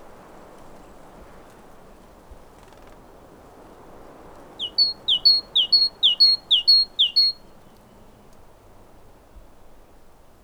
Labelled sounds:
Great Tit (Parus major)
- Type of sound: song